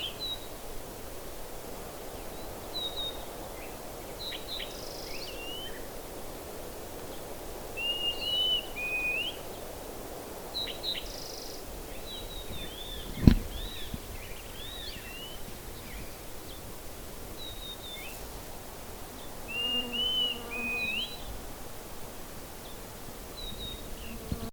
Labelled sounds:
Greater Pewee (Contopus pertinax)
- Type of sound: song